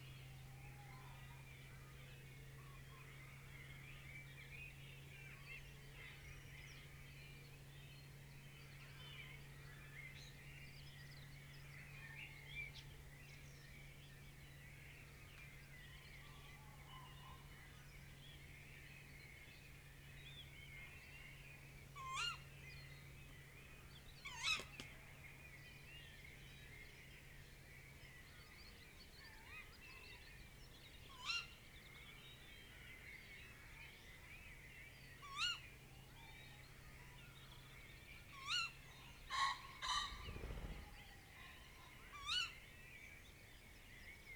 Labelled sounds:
Little Owl (Athene noctua)